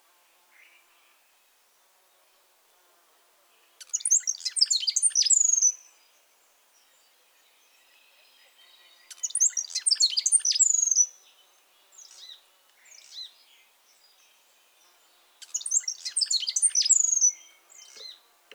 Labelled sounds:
Rufous-browed Wren (Troglodytes rufociliatus)